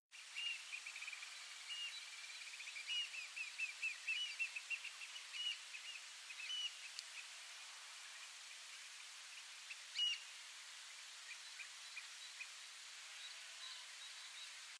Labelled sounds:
Eurasian Oystercatcher (Haematopus ostralegus)
- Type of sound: call
- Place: Yorkshire Dales National Park, United Kingdom
- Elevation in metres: 460
- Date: 2014-06-11 12:00